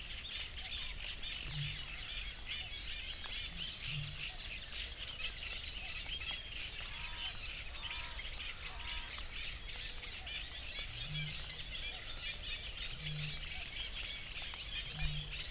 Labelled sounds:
Eurasian Bittern (Botaurus stellaris)
- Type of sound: song